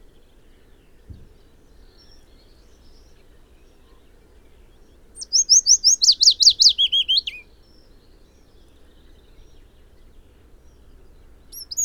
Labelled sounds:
Willow Warbler (Phylloscopus trochilus)
- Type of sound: song